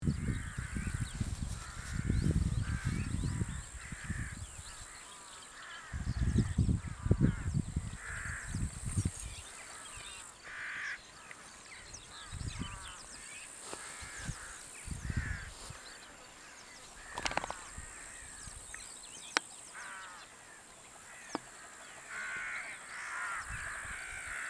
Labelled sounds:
Rook (Corvus frugilegus)
- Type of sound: call, flight call
- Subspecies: frugilegus
- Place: Toky, Pidvolochys'kyi district, Ternopil's'ka oblast, Ukraine
- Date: 2018-06-21 18:53